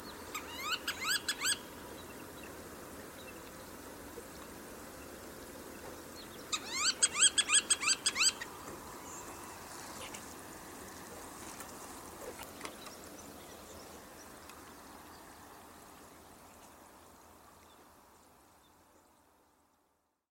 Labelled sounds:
Black-tailed Godwit (Limosa limosa)
- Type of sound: call
- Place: PN Ria Formosa--Quinta do Lago--Salinas, Portugal
- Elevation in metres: 0
- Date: 2022-08-26 06:53